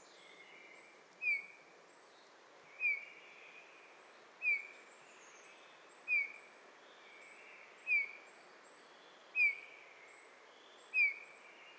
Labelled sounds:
Eurasian Bullfinch (Pyrrhula pyrrhula)